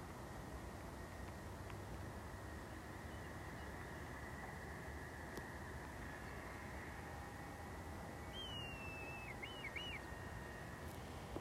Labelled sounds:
Red Kite (Milvus milvus)